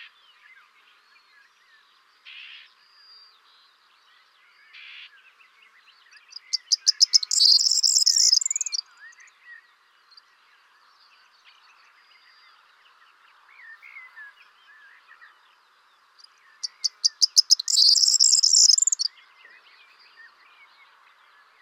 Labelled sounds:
Corn Bunting (Emberiza calandra)
- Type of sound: song